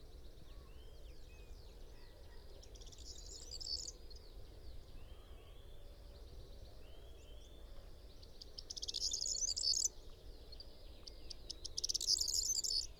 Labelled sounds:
Corn Bunting (Emberiza calandra)
- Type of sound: song
- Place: Ryedale District (near West Heslerton), North Yorkshire, England, United Kingdom
- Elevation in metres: 170
- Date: 2017-04-09 07:16